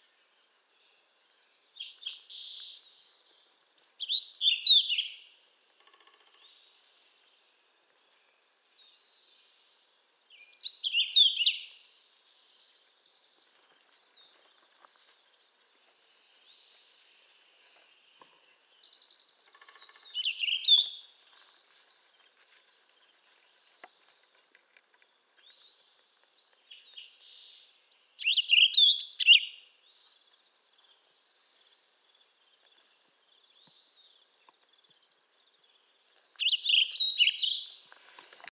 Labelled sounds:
Warbling Vireo (Vireo gilvus)
- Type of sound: song